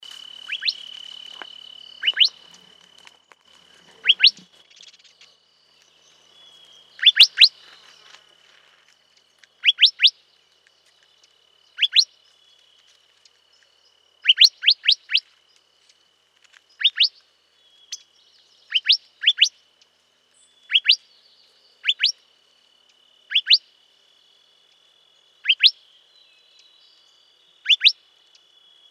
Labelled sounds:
Curve-billed Thrasher (Toxostoma curvirostre)
- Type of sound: call
- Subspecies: palmeri
- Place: Whitewater Draw WA, near McNeal, Cochise Co, Arizona, United States
- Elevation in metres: 1200
- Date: 2014-10-04 08:53
- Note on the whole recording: parts over-recorded, but useful for its location; these calls look like palmeri, which I have used, but this location was mapped as celsum = curvirostre group by Phillips et al. 1964 (although they said in the text that the only truly typical curvirostre were from the east side of the Chiricahuas, and that many birds in between there and Tucson showed intergradation, and the status of birds in this area remains to be clarified (however, I have none like this from Portal and environs);(for morphology, see also Rojas-Soto Auk 2003 and for genetics Zink et al., although the genetic boundary was thought to be in E New Mexico)